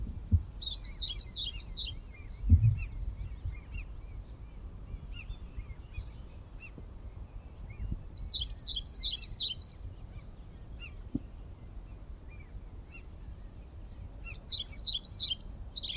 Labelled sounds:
European Pied Flycatcher (Ficedula hypoleuca)
- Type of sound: song
- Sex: male
- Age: adult
- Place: Kismul, Bergen, Vestland, Norway
- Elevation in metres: 60
- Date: 2021-05-15 06:30